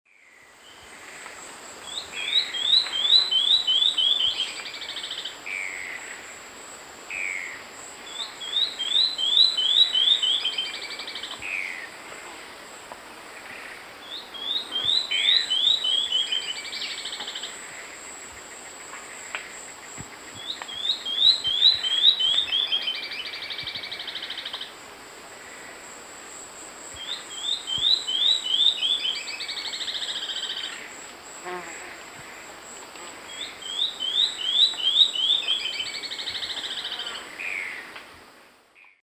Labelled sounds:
Dusky Leaftosser (Sclerurus obscurior)
- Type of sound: song
- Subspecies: peruvianus
- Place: Sucumbíos: 'La Selva Jungle Lodge', n bank Río Napo, Ecuador
- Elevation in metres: 220